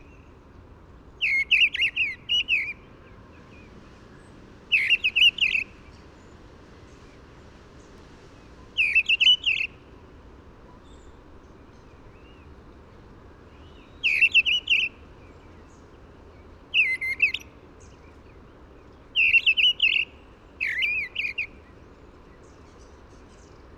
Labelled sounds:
Mistle Thrush (Turdus viscivorus)
- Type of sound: song